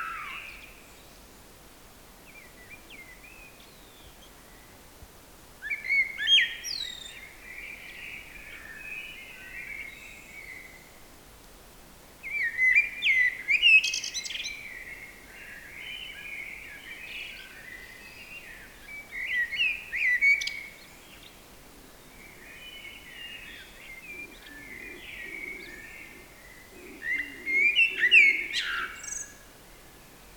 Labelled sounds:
Common Blackbird (Turdus merula)
- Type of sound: song